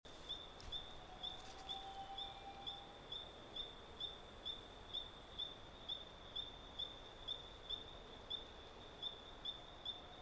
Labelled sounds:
Moustached Antpitta (Grallaria alleni)
- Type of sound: song
- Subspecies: alleni
- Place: Santuario de Flora y Fauna Otún-Quimbaya, Pereira, Risaralda, Colombia
- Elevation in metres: 1700
- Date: 2016-04-09 11:30